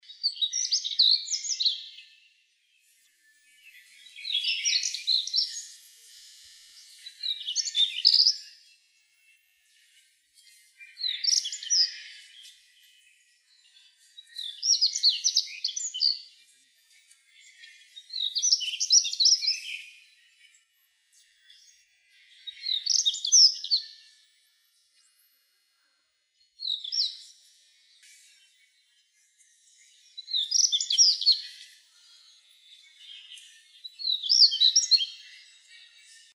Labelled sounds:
Daurian Redstart (Phoenicurus auroreus)
- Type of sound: song
- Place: Guang Yuan Shi, Sichuan, China
- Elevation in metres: 1000
- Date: 2020-11-10 08:41